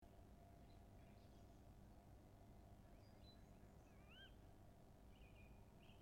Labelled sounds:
Tawny Owl (Strix aluco)
- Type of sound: nocturnal flight call
- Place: Arrondissement de Lisieux (near Petiville), Calvados, Normandie, France
- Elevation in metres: 20
- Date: 2023-04-27 06:00